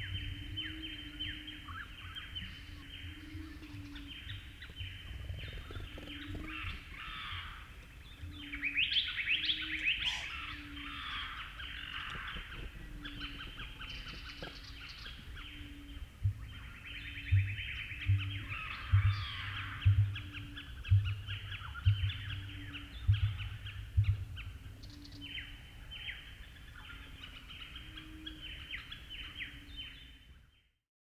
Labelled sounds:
Emu (Dromaius novaehollandiae)
- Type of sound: song